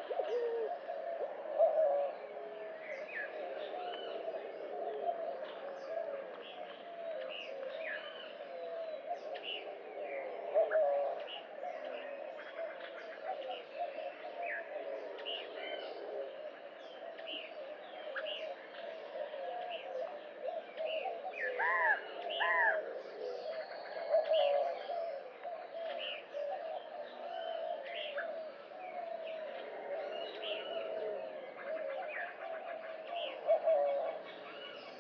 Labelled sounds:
Red-billed Pigeon (Patagioenas flavirostris)